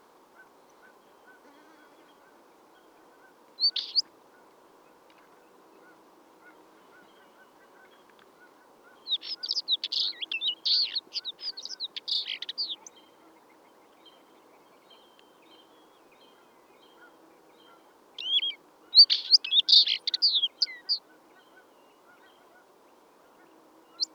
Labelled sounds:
Northern Wheatear (Oenanthe oenanthe)
- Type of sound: song